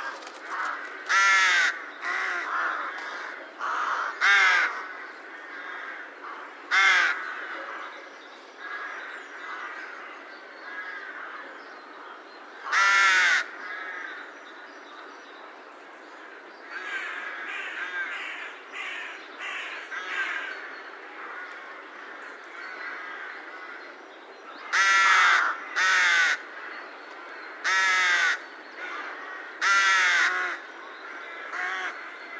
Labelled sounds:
Rook (Corvus frugilegus)
- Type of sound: call